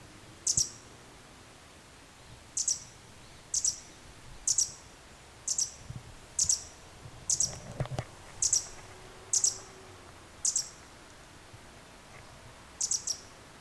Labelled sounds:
Lesser Violetear (Colibri cyanotus)
- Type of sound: song